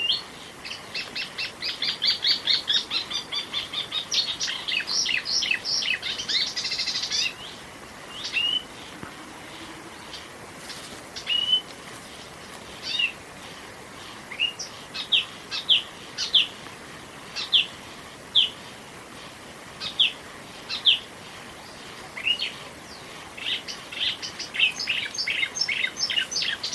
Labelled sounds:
Marsh Warbler (Acrocephalus palustris)
- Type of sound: song